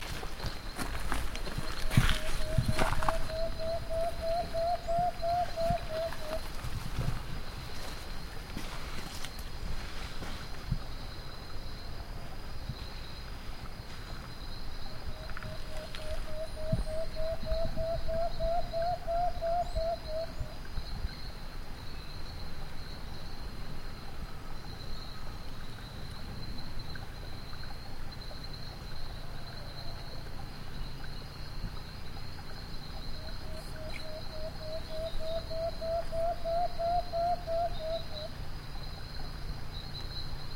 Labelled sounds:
Plain-backed Antpitta (Grallaria haplonota)
- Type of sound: song
- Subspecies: chaplinae
- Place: Puerto Minero, Cordillera del Cóndor (Zamora Chinchipe), Ecuador
- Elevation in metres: 1400
- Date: 2020-01-30 07:08